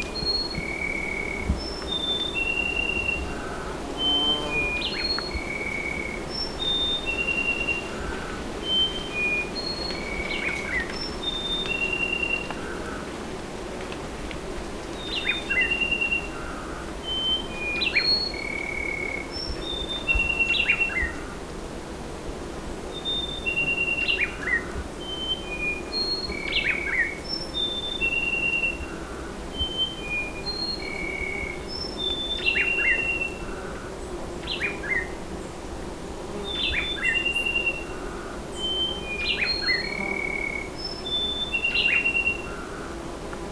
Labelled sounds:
Chestnut-breasted Wren (Cyphorhinus thoracicus)
- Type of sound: song